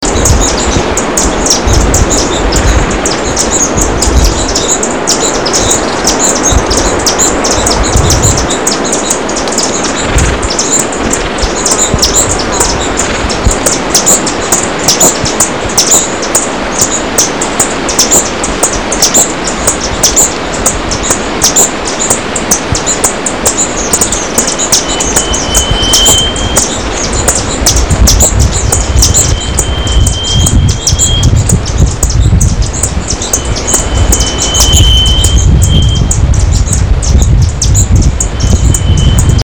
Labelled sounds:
Green-crowned Plovercrest (Stephanoxis lalandi)
- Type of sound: lekking
- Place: Serra dos Órgãos National Park - RJ, Brazil
- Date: 2007-11-03 10:15